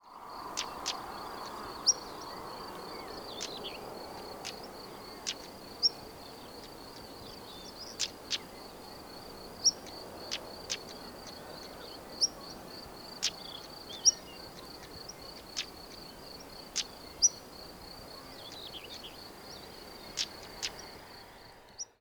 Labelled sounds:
European Stonechat (Saxicola rubicola)
- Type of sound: alarm call
- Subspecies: rubicola
- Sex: female
- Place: Andelat, Cantal, Auvergne-Rhône-Alpes, France
- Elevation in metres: 850
- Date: 2016-06-22 21:00